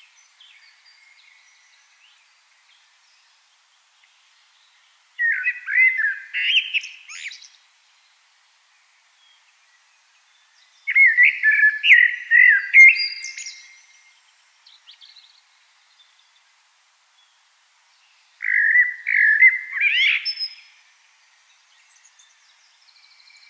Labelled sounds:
Common Blackbird (Turdus merula)
- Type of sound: song